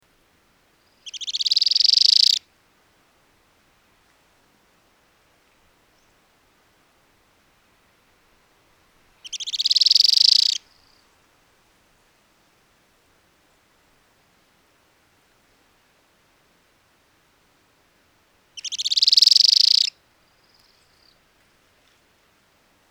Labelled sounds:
Streak-backed Canastero (Asthenes wyatti)
- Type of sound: song
- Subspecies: aequatorialis
- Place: Antisana Ecological Reserve, Napo, Ecuador
- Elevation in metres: 4100
- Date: 2013-02-07 09:45